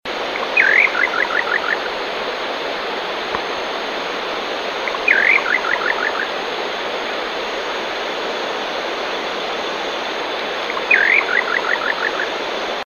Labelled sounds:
Little Nightjar (Setopagis parvula)
- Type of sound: song
- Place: Trairi, Trairi, Ceara, Brazil
- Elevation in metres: 70
- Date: 2013-01-08 03:30